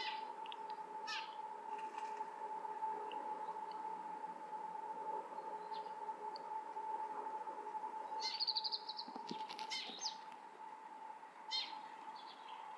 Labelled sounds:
Black Redstart (Phoenicurus ochruros)
- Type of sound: song